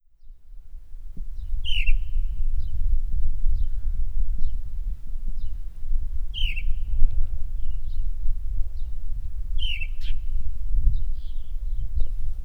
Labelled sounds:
Blackstart (Oenanthe melanura)
- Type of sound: song
- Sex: male
- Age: adult
- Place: Al Wajh, Tabuk Province, Saudi Arabia
- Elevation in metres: 100
- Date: 2023-05-08 09:00
- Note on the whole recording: Same area as XC804606 recorded and probably same bird; singing to playback